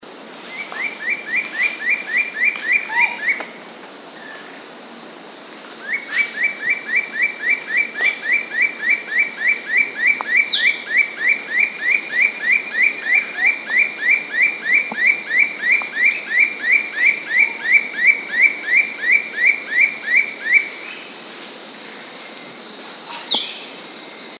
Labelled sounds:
Black-breasted Puffbird (Notharchus pectoralis)
- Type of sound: song
- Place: RNA El Paujil, Serrania de las Quinchas, Santander, Colombia
- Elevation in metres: 200
- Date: 2007-02-02 11:58